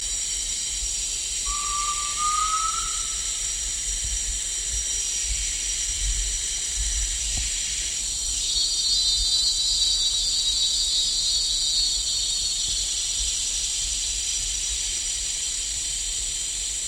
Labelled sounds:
Bornean Peacock-Pheasant (Polyplectron schleiermacheri)
- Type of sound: song
- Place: Sungai Wain Protection Forest, East Kalimantan, Borneo, Indonesia
- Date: 2001-12-23
- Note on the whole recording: Previously published on AVoCet as AV5526. Certainty: 100%. ID determined by: not specifically indicated; recordist normally sees birds recorded and indicates if any question. GPS: xeno-canto